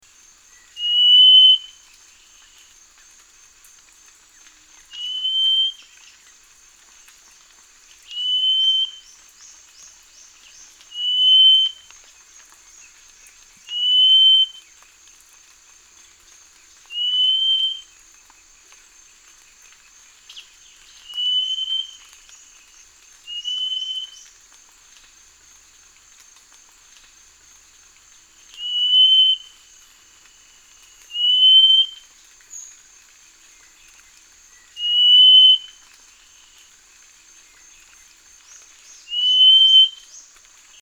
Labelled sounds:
Tawny-crowned Greenlet (Tunchiornis ochraceiceps)
- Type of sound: song
- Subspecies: ferrugineifrons
- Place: Yasuní Research Station, Parque Nacional Yasuní, Orellana, Ecuador
- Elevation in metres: 250
- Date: 2011-01-11 08:10